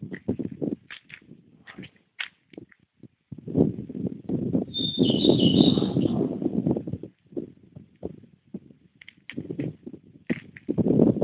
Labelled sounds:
Common Redstart (Phoenicurus phoenicurus)
- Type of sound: song